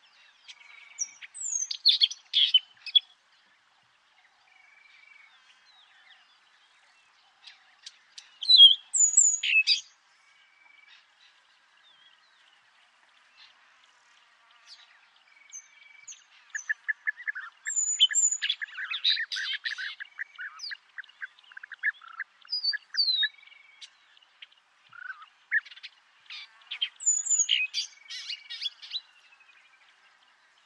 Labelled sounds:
Sabota Lark (Calendulauda sabota)
- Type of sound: song